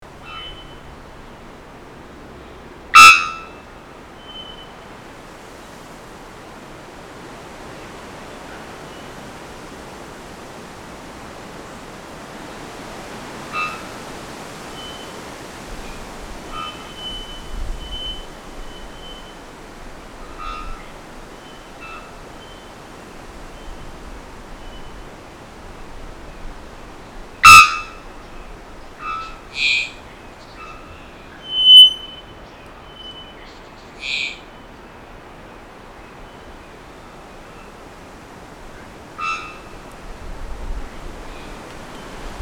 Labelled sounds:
Three-wattled Bellbird (Procnias tricarunculatus)
- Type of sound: song
- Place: Children's Eternal Rain Forest Bajo del Tigre, Costa Rica
- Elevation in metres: 1400
- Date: 2014-07-26 08:30